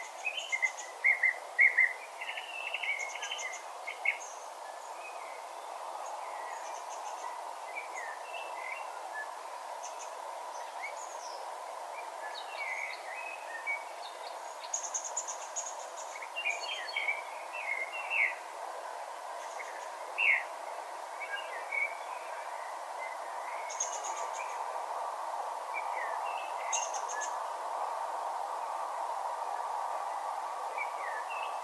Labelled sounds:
Song Thrush (Turdus philomelos)